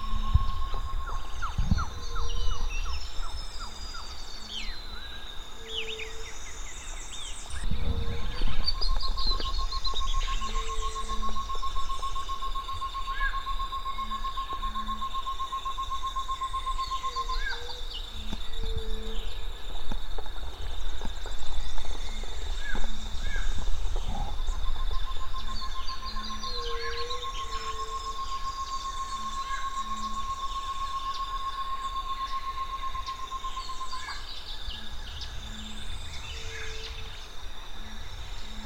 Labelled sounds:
Short-tailed Antthrush (Chamaeza campanisona)
- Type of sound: song